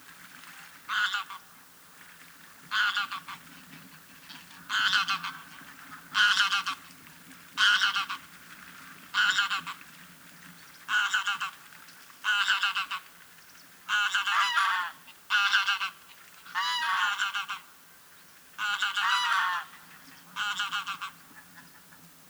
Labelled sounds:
Greylag Goose (Anser anser)
- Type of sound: call
- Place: Suedsee, Laupheim, Biberach, Tübingen, Baden-Württemberg, Germany
- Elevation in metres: 500
- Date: 2023-10-06 16:09